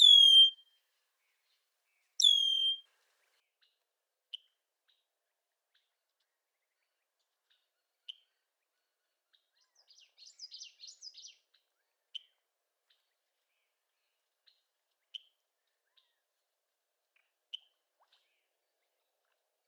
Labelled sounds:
Red-winged Blackbird (Agelaius phoeniceus)
- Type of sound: call